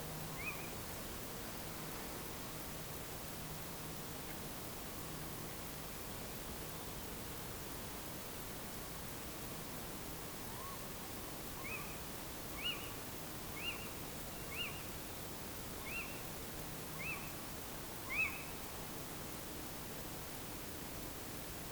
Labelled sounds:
Little Owl (Athene noctua)